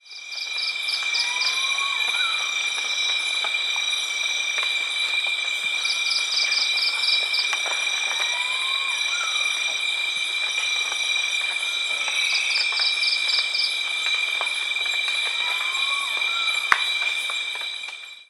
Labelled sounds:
Gould's Frogmouth (Batrachostomus stellatus)
- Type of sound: song
- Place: Mersing (near Kahang), Johor, Malaysia
- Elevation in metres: 260
- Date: 2017-06-18 05:00